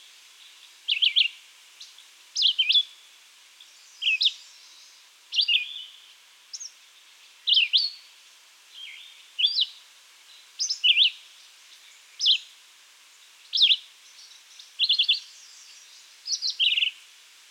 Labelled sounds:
Red-eyed Vireo (Vireo olivaceus)
- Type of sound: song